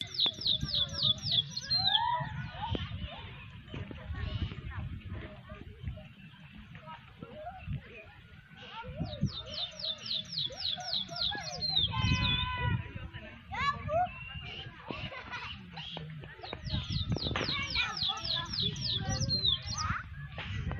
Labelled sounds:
Southern Grosbeak-Canary (Crithagra buchanani)
- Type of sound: song
- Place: Mandegee farm, oloitoktok, Kenya
- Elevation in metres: 1500
- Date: 2020-08-13 8:26
- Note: singing on top of a eurphobia tree